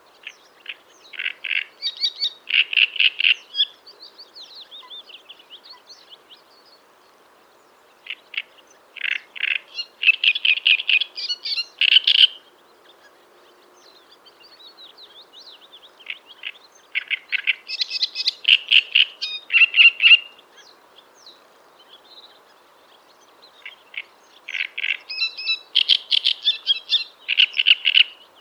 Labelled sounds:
Great Reed Warbler (Acrocephalus arundinaceus)
- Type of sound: song